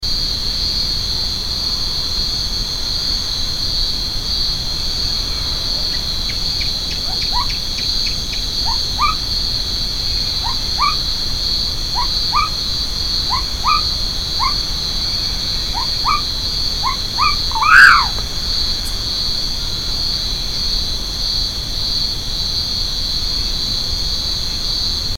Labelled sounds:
Pauraque (Nyctidromus albicollis)
- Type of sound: song
- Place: Dolores, Oaxaca, Mexico
- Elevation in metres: 30
- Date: 2008-10-24 11:00
- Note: selva baja caducifolia